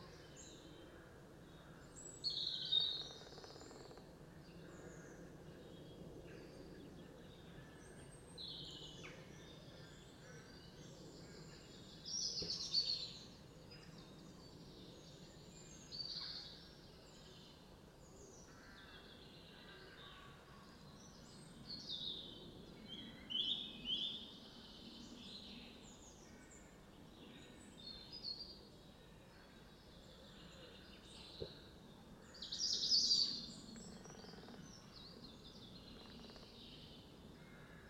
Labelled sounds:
European Green Woodpecker (Picus viridis)